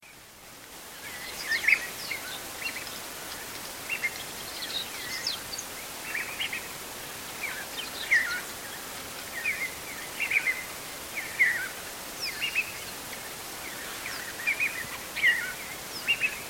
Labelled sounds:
Red-faced Mousebird (Urocolius indicus)
- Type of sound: call
- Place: Graaff-Reinet, Western District, Eastern Cape, South Africa
- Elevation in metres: 950
- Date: 2017-10-10 08:30